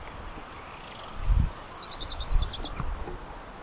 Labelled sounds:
Bronze-tailed Comet (Polyonymus caroli)
- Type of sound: call, song
- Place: Santa Eulalia road, Lima, Peru
- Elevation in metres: 2600
- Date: 2012-09-06 14:00